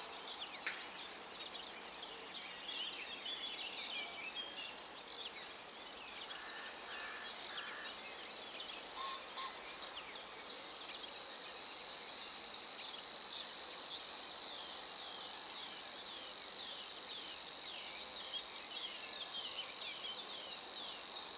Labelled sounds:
Savi's Warbler (Locustella luscinioides)